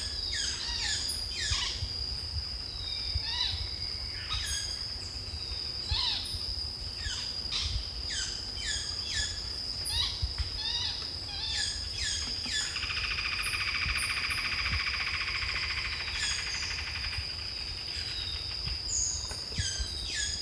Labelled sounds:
Ruddy Woodcreeper (Dendrocincla homochroa)
- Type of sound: call